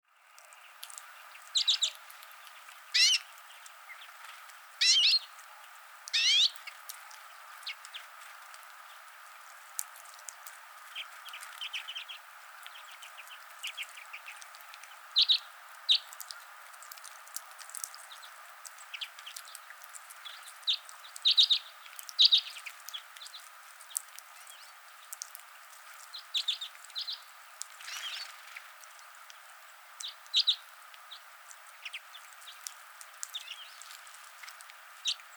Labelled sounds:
Common Redpoll (Acanthis flammea)
- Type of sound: call
- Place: Gmina Lipowiec Kościelny, Mława County, Masovian Voivodeship, Poland
- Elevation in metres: 160
- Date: 2014-02-27 14:00